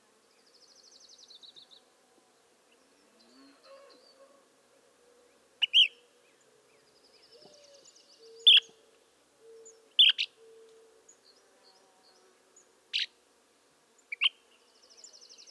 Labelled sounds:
American Grey Flycatcher (Empidonax wrightii)
- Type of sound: call